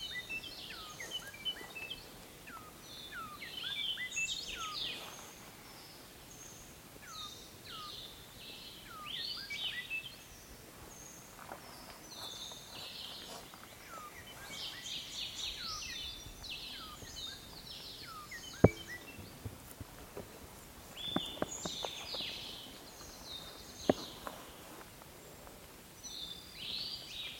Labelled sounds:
Rufous Wren (Cinnycerthia unirufa)
- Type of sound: song